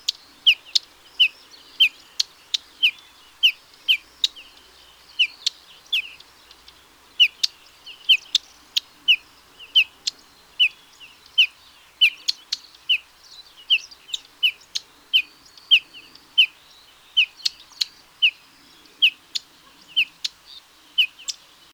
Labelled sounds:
Whinchat (Saxicola rubetra)
- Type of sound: alarm female